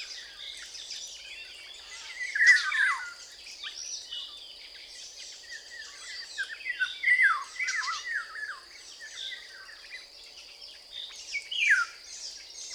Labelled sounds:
Eurasian Golden Oriole (Oriolus oriolus)